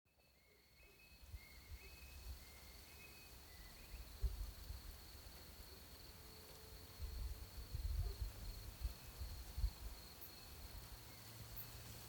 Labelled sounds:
Eurasian Stone-curlew (Burhinus oedicnemus)